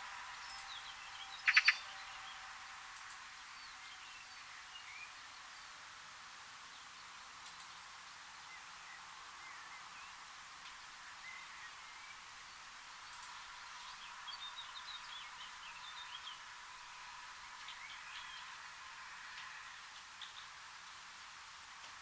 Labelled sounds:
Eurasian Magpie (Pica pica)
- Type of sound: call